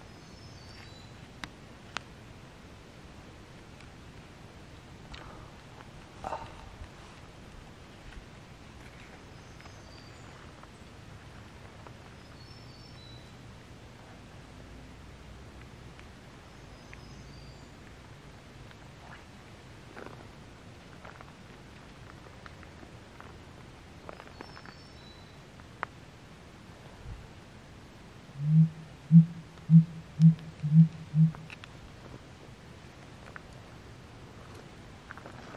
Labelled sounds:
Sooty Grouse (Dendragapus fuliginosus)
- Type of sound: song